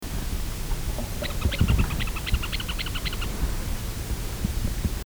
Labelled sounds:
Campo Miner (Geositta poeciloptera)
- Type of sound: song
- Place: Pompéu, Minas Gerais, Brazil
- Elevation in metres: 650
- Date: 2022-03-05 07:00